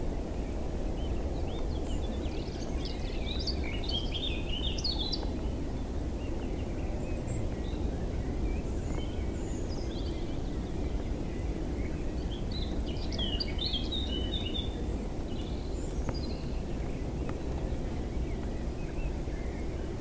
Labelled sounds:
Eurasian Blackcap (Sylvia atricapilla)
- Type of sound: dawn song, song
- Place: Linden, Cuijk, Noord-Brabant, Netherlands
- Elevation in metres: 10
- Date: 2021-04-29 05:35